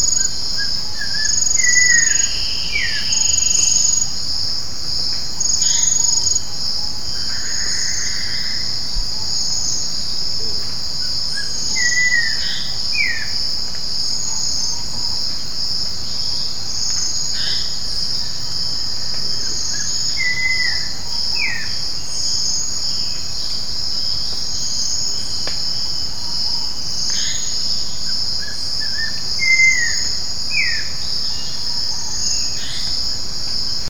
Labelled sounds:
Rufous Mourner (Rhytipterna holerythra)
- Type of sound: dawn song